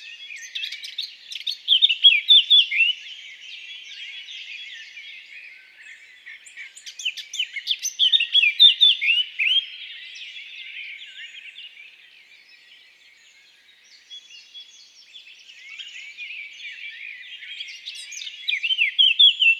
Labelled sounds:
Eurasian Blackcap (Sylvia atricapilla)
- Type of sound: song